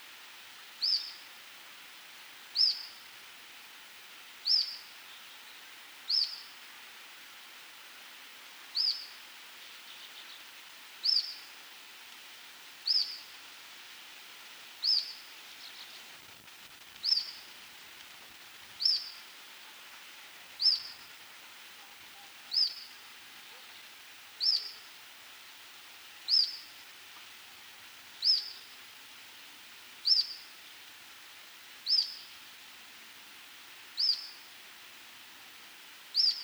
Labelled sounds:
Rough-legged Tyrannulet (Phyllomyias burmeisteri)
- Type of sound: call